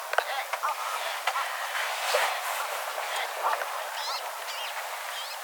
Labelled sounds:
Yellow-throated Sandgrouse (Pterocles gutturalis)
- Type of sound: flight call
- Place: Ngorongoro, Arusha Region, Tanzania
- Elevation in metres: 1700
- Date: 2018-06-10 15:00